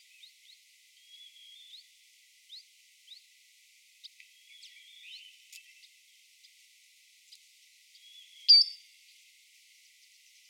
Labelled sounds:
Three-banded Plover (Charadrius tricollaris)
- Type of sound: call